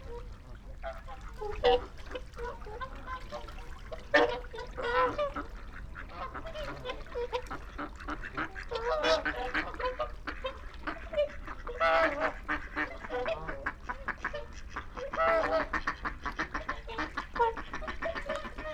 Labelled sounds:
Whooper Swan (Cygnus cygnus)